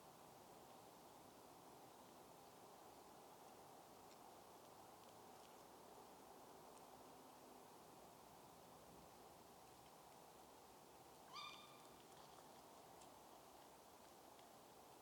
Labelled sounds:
Tawny Owl (Strix aluco)
- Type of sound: call